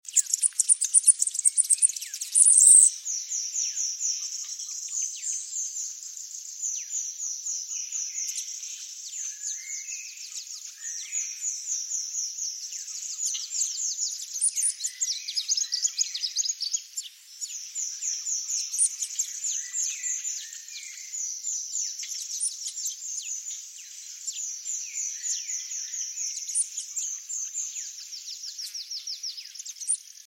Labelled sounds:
Sakalava Weaver (Ploceus sakalava)
- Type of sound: call
- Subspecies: minor
- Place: Ifaty (Mossa park), ca 26 km N of Toliara, Toliara Prov., Madagascar
- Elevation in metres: 20
- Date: 2010-11-06 5:31